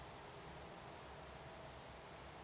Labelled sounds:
Yellowhammer (Emberiza citrinella)
- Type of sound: Nocturnal flight call, flight call
- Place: Châlons-en-Champagne, Marne, Grand Est, France
- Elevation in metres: 90
- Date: 2018-11-14 00:00